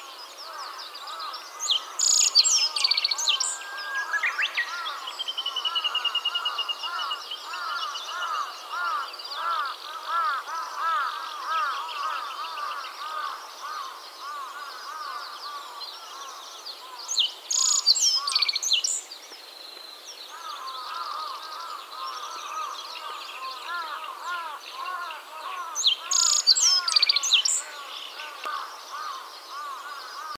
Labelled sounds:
Black-faced Bunting (Emberiza spodocephala)
- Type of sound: song